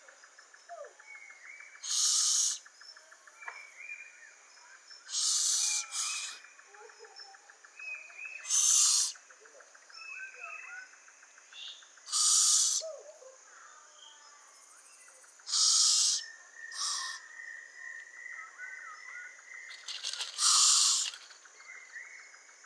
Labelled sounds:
Collared Scops Owl (Otus lettia)
- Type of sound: call